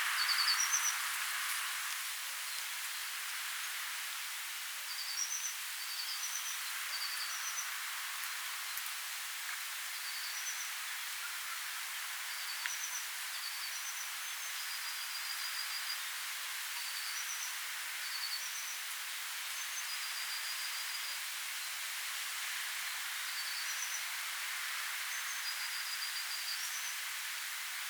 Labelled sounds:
Eurasian Blue Tit (Cyanistes caeruleus)
- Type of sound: song